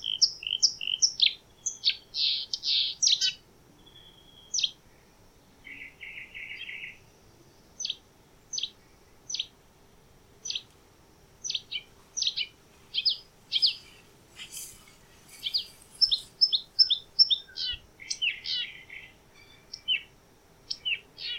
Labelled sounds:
Marsh Warbler (Acrocephalus palustris)
- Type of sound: song